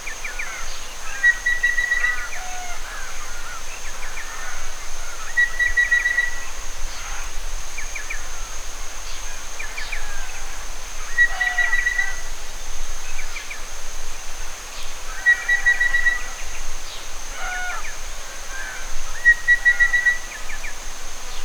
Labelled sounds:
Red-browed Pardalote (Pardalotus rubricatus)
- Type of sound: song